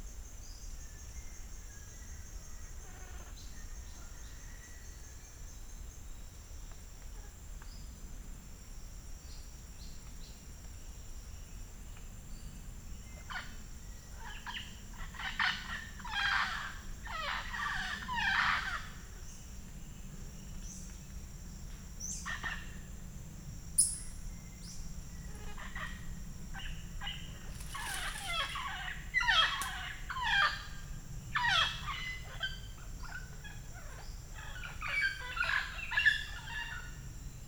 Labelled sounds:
Southern Mealy Amazon (Amazona farinosa)
- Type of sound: song